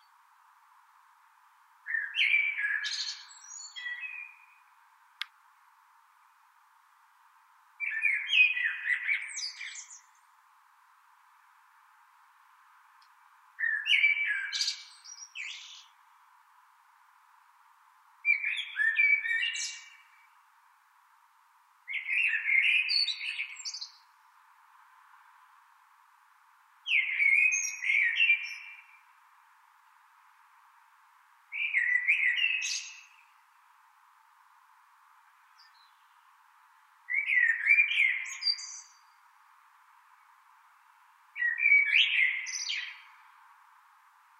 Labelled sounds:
Common Blackbird (Turdus merula)
- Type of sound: song